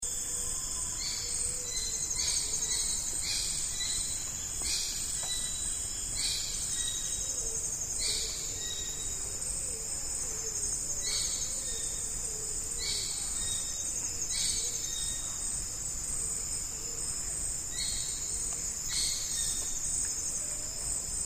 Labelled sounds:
Collared Kingfisher (Todiramphus chloris)
- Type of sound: song
- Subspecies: chloris
- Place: Pulau Batudaka, Togian Islands, nr Unauna, Indonesia
- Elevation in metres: 90
- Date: 2011-06-22 11:30